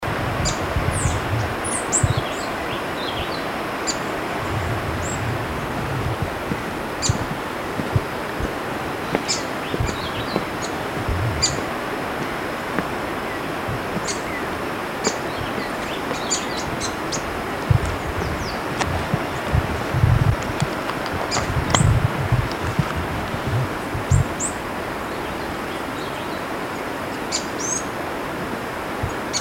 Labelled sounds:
Metallic-green Tanager (Tangara labradorides)
- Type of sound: call
- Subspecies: chaupensis
- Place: Zamora-Chinchipe: Chinapinza, Ecuador
- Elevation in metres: 1900
- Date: 2001-05-31 14:15